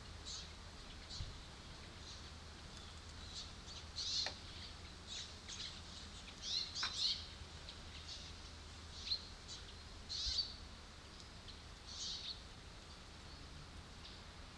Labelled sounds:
Brambling (Fringilla montifringilla)
- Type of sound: call